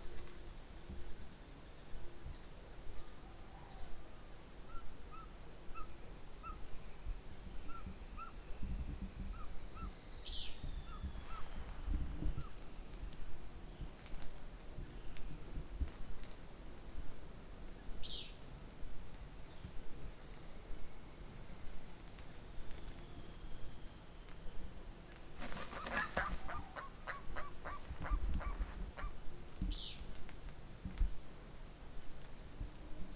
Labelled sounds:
Mountain Elaenia (Elaenia frantzii)